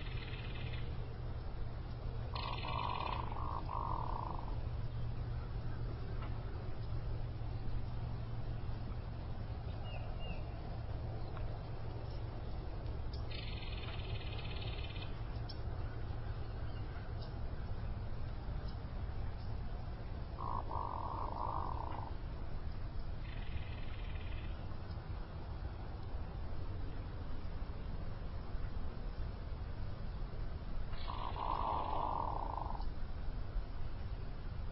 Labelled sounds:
Hooded Merganser (Lophodytes cucullatus)
- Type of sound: call